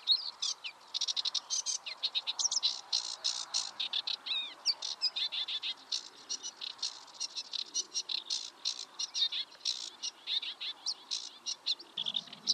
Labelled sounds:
Sedge Warbler (Acrocephalus schoenobaenus)
- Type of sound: song